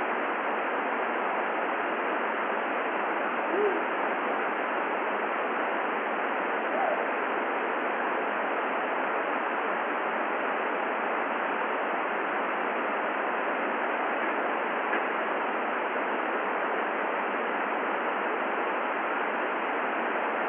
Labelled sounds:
African Wood Owl (Strix woodfordii)
- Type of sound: call